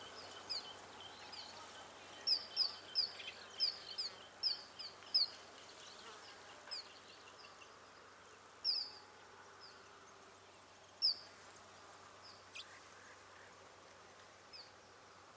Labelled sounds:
Grey-capped Social Weaver (Pseudonigrita arnaudi)
- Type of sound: call, song
- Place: Maanzoni, Machakos, Kenya
- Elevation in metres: 1700
- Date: 2015-06-21 14:30